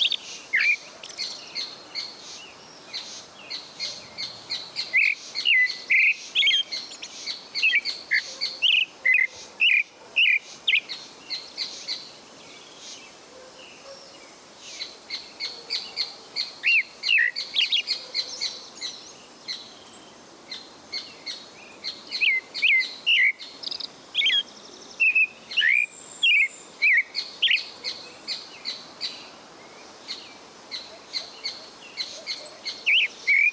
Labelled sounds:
Creamy-bellied Thrush (Turdus amaurochalinus)
- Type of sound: song